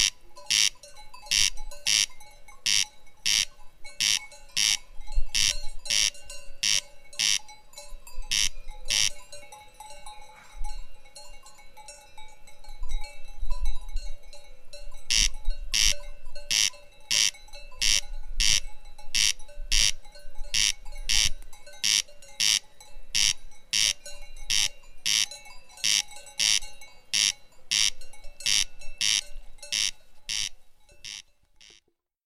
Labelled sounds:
Corn Crake (Crex crex)
- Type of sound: song